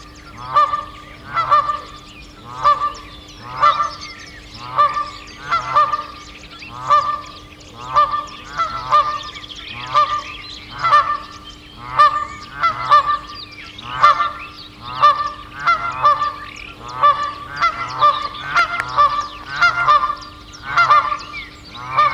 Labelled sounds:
Canada Goose (Branta canadensis)
- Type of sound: song